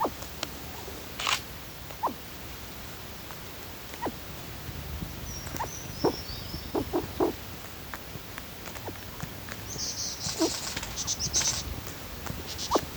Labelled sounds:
Mikado Pheasant (Syrmaticus mikado)
- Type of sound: call